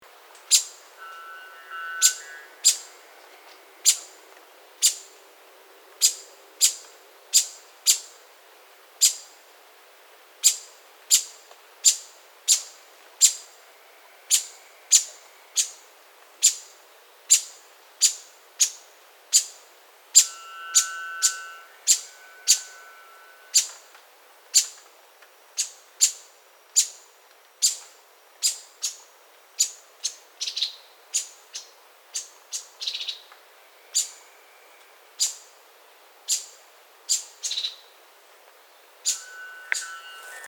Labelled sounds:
Flutist Wren (Microcerculus ustulatus)
- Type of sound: call
- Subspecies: obscurus
- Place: La Escalera, Sierra de Lema, Bolívar, Venezuela
- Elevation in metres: 1350
- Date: 2008-07-09 09:45